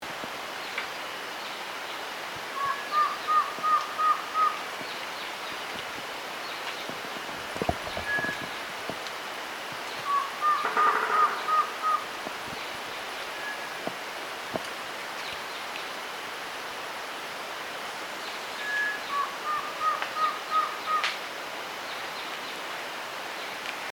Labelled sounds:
White-shouldered Antshrike (Thamnophilus aethiops)
- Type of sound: song
- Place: Cristalino Jungle Lodge-Francisco Trail, Alta Floresta, State of Mato Grosso, Brazil
- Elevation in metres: 260
- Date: 2018-11-07 08:30